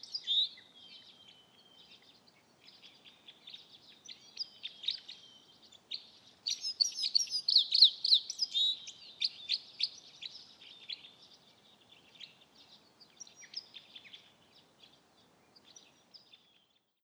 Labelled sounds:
Red Crossbill (Loxia curvirostra)